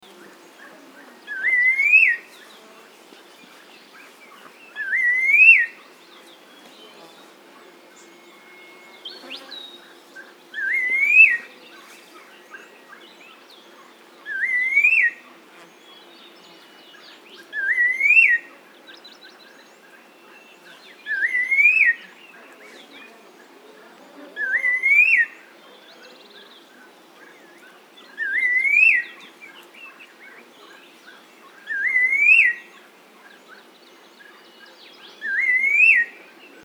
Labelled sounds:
Red-winged Laughingthrush (Trochalopteron formosum)
- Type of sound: song
- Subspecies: formosum
- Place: Laojunshan NP, Yibin, Sichuan, China
- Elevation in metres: 1450
- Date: 2013-05-22 06:40
- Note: Not seen at this time, but seen several times later in the day. Skulking in dense bamboo